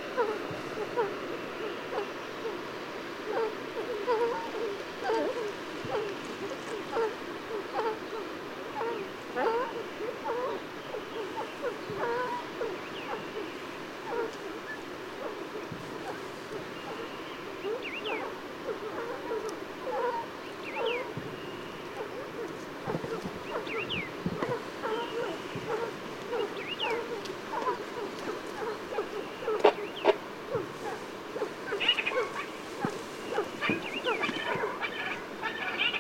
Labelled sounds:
Tibetan Eared Pheasant (Crossoptilon harmani)
- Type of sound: call